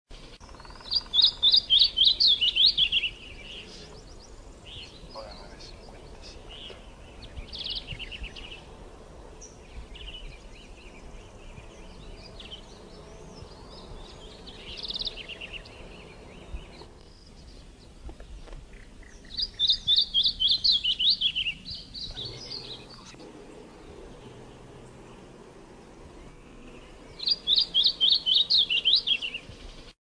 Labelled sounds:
Ultramarine Grosbeak (Cyanoloxia brissonii)
- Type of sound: song
- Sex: male
- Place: Cruce Arroyo Piray-guazú, San Pedro, Misiónes, Argentina
- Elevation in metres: 380
- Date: 1984-10-16 09:30
- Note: Songs of a male grosbeak found in undergrowth of riparian woodland. A second more distant individual (unseen) could be a female